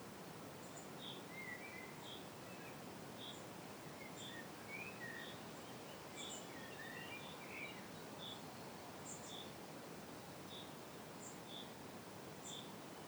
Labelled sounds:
Spotted Flycatcher (Muscicapa striata)